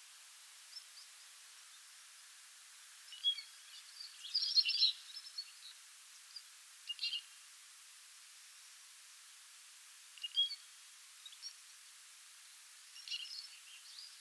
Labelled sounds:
Lawrence's Goldfinch (Spinus lawrencei)